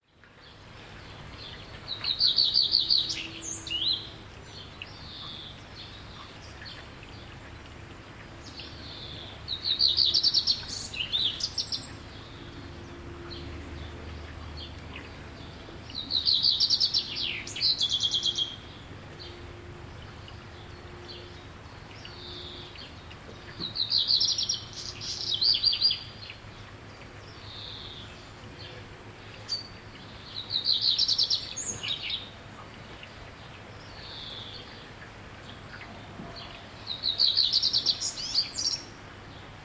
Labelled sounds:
Common Redstart (Phoenicurus phoenicurus)
- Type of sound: song
- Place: Berlin, Berlin, Germany
- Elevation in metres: 70
- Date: 2015-04-30 00:00